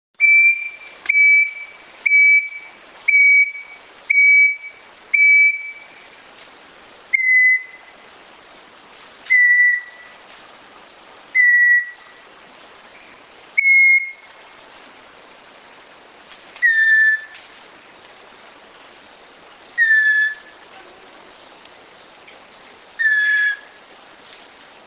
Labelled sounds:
Southern Nightingale-Wren (Microcerculus marginatus)
- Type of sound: song
- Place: Serra do Pardo National Park, near Pardo River, Altamira, Pará., Brazil
- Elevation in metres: 185
- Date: 2009-05-10 06:42